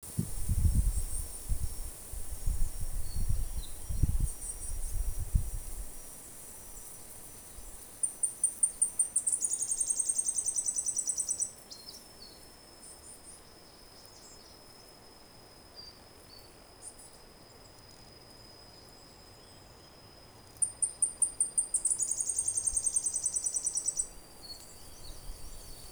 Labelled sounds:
Gansu Leaf Warbler (Phylloscopus kansuensis)
- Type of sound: song
- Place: Hubei, China
- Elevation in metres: 2600
- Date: 2023-05-13 11:09